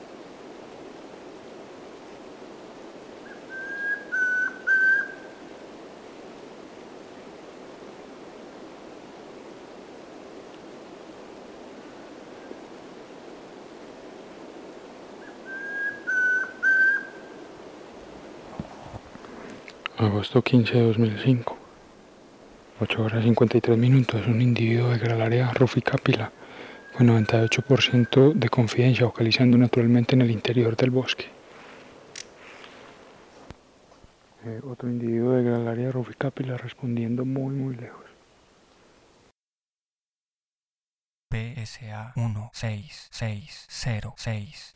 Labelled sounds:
Chestnut-crowned Antpitta (Grallaria ruficapilla)
- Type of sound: song